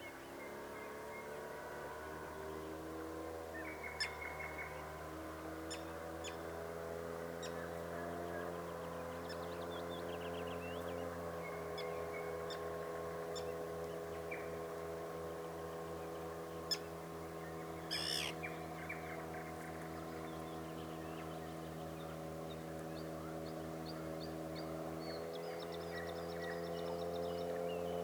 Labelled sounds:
Common Tern (Sterna hirundo)
- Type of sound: call